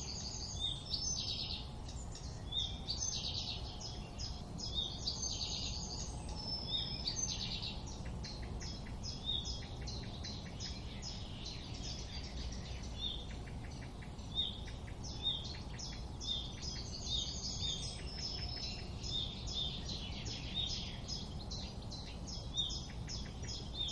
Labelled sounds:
Blyth's Reed Warbler (Acrocephalus dumetorum)